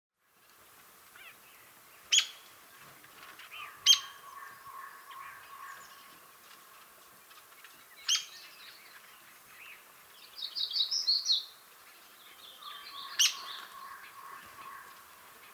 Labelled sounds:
Arizona Woodpecker (Leuconotopicus arizonae)
- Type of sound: call
- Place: South Fork Road, Portal, Arizona, United States
- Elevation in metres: 1600
- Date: 2013-05-01 10:29